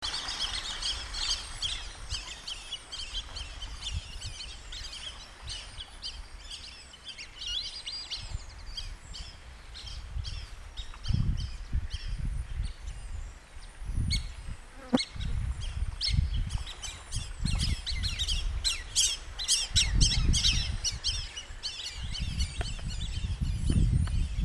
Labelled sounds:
Black-bellied Whistling Duck (Dendrocygna autumnalis)
- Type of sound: call
- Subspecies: fulgens
- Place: El Zamorano, San Antonio de Oriente, Departamento de Francisco Morazán, Honduras
- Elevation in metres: 800
- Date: 2019-10-06 08:00